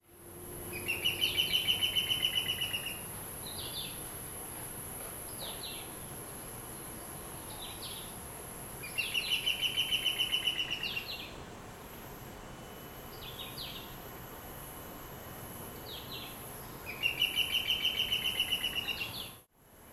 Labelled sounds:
Dusky Antbird (Cercomacroides tyrannina)
- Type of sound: song
- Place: Radisson Summit Hotel, Panamá, Panama
- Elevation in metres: 110
- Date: 2018-07-07 11:00